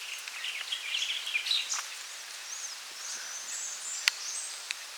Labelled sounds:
Humblot's Sunbird (Cinnyris humbloti)
- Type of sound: call, song
- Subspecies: humbloti
- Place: Hetsa, Hambou, Ngazidja, Comoros
- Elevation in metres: 650
- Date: 2012-11-07 14:00